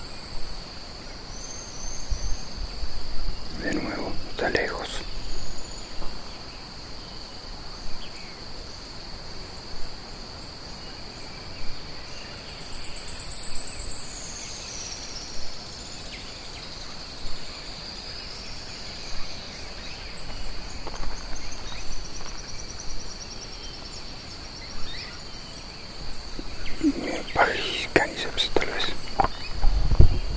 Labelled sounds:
Buff-banded Tyrannulet (Mecocerculus hellmayri)
- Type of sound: song